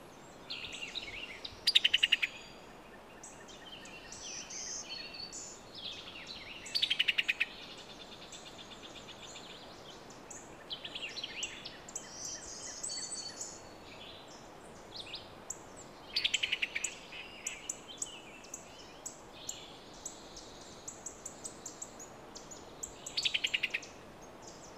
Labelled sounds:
Summer Tanager (Piranga rubra)
- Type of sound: call
- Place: Bankhead National Forest, NW Road, Lawrence County, Alabama, United States
- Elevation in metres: 260
- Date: 2018-04-23 10:00